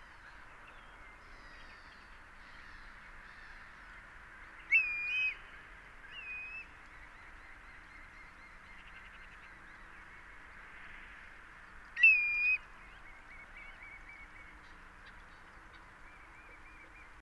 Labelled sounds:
Grey Plover (Pluvialis squatarola)
- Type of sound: call